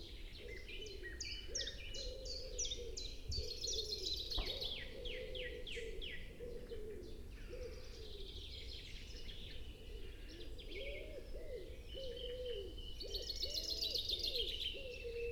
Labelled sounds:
Common Chiffchaff (Phylloscopus collybita)
- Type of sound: song